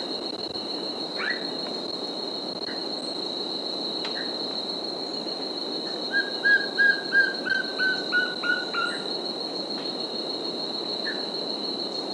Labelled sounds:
White-streaked Antvireo (Dysithamnus leucostictus)